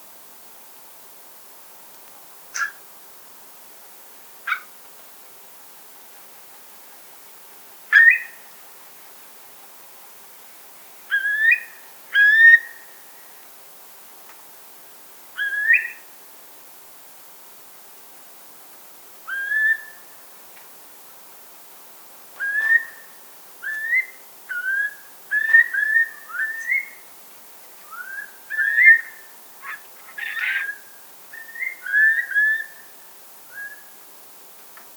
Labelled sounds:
Eurasian Curlew (Numenius arquata)
- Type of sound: flight call, nocturnal flight call
- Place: Arnhem, Arnhem, Gelderland, Netherlands
- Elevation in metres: 10
- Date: 2019-09-16 05:38